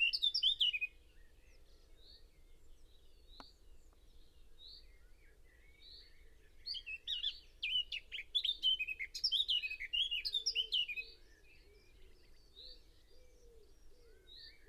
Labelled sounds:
Eurasian Blackcap (Sylvia atricapilla)
- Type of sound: song